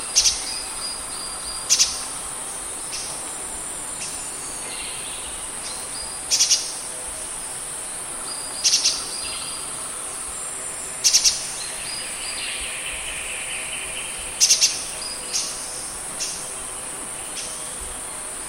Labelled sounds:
Streaky-breasted Spiderhunter (Arachnothera affinis)
- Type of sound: call
- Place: Gunung Halimun NP, West Java, Indonesia
- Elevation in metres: 1300
- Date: 2014-09-28 08:30